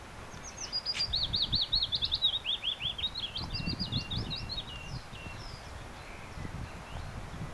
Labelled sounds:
Willow Warbler (Phylloscopus trochilus)
- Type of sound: song
- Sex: male
- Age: adult
- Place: Arrondissement d'Abbeville (near Port-le-Grand), Somme, Hauts-de-France, France
- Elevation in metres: 10
- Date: 2021-05-15 07:30